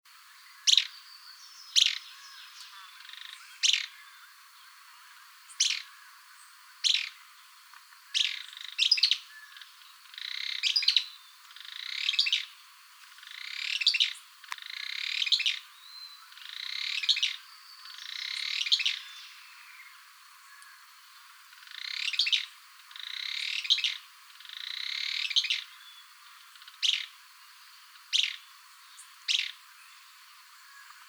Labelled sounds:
Tawny-crowned Pygmy Tyrant (Euscarthmus meloryphus)
- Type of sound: song
- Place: Serra Azul, Mateus Leme, Minas Gerais, Brazil
- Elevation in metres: 1
- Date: 2011-05-06 08:30